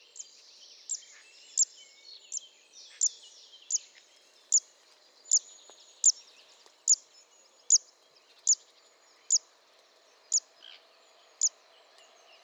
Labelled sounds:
Zitting Cisticola (Cisticola juncidis)
- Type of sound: song
- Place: Gif-sur-Yvette, Essonne, Île-de-France, France
- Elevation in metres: 70
- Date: 2020-06-20 05:00